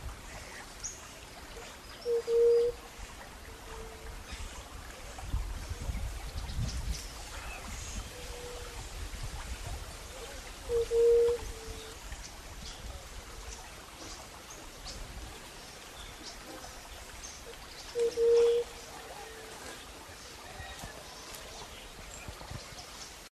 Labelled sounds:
White-tipped Dove (Leptotila verreauxi)
- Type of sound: song